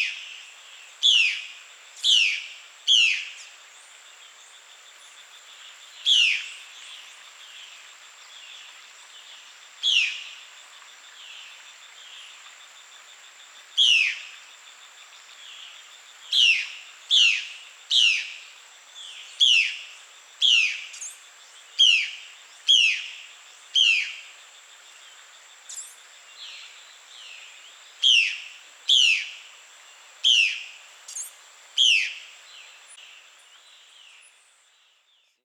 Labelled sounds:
Violaceous Jay (Cyanocorax violaceus)
- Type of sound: song